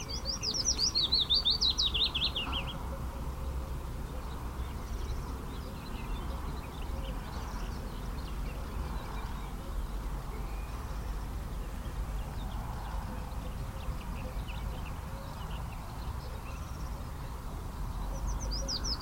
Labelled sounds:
Willow Warbler (Phylloscopus trochilus)
- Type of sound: song
- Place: Labergement-Sainte-Marie, Doubs, Bourgogne Franche-Comté, France
- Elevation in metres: 850
- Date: 2017-06-02 11:00
- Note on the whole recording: First was a mystery recording then IDed with the help of XC users